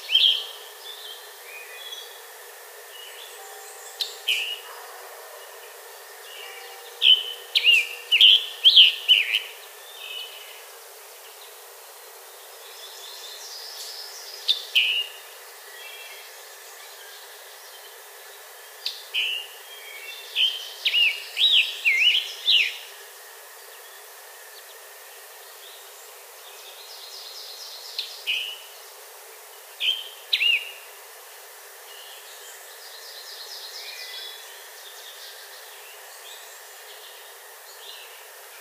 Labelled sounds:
Scarlet Tanager (Piranga olivacea)